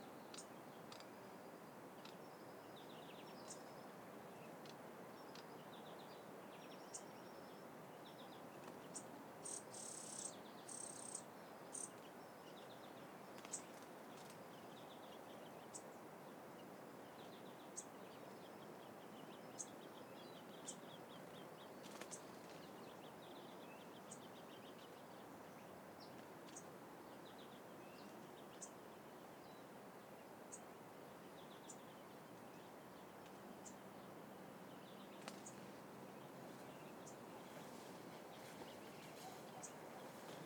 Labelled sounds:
Wrentit (Chamaea fasciata)
- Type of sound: song